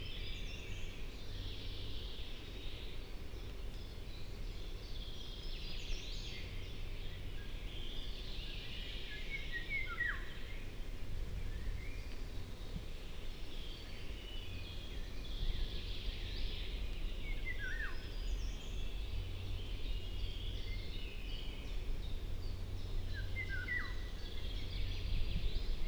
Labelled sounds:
Eurasian Golden Oriole (Oriolus oriolus)
- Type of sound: song